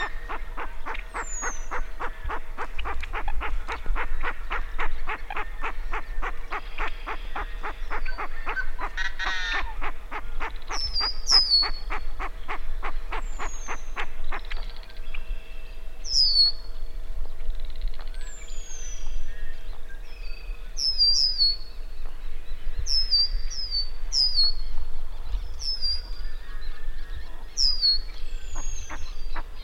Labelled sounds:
Red-winged Blackbird (Agelaius phoeniceus)
- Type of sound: call